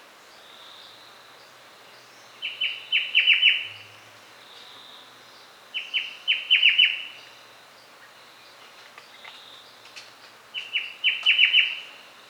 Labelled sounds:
Blyth's Shrike-babbler (Pteruthius aeralatus)
- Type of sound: song